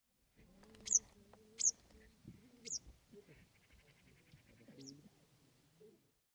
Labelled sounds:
Eastern Yellow Wagtail (Motacilla tschutschensis)
- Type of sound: call
- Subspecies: tschutschensis
- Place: Khurkh Bird Ringing Station, Binder, Khentii, Mongolia
- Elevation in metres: 1100
- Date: 2022-08-28 10:00